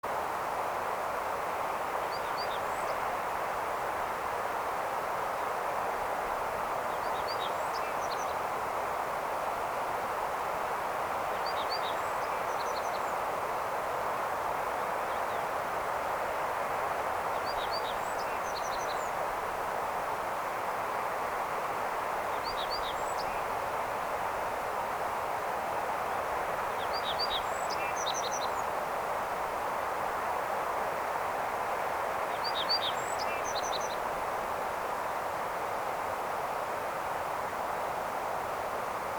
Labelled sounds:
Little Bunting (Emberiza pusilla)
- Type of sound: song
- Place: Momskiy Natsional'nyy Ulus, Sakha Republic, Russian Federation
- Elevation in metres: 1200
- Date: 2021-06-28 08:00